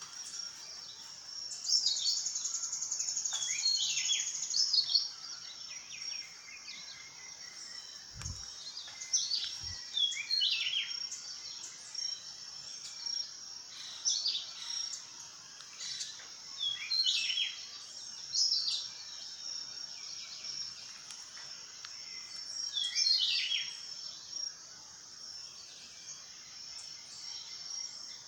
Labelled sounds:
Rufous-breasted Wren (Pheugopedius rutilus)
- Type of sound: song